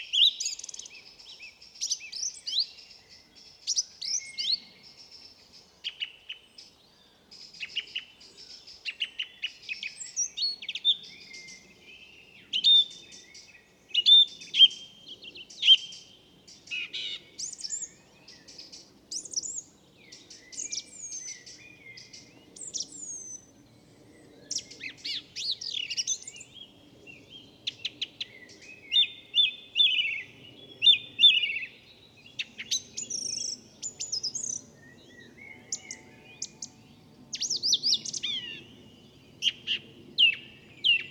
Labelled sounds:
Song Thrush (Turdus philomelos)
- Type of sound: song